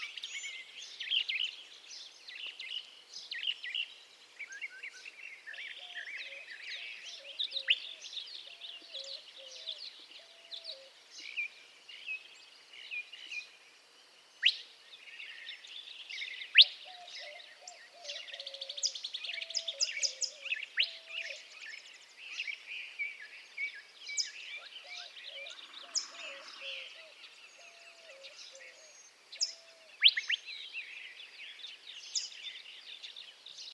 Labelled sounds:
Curve-billed Thrasher (Toxostoma curvirostre)
- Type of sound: call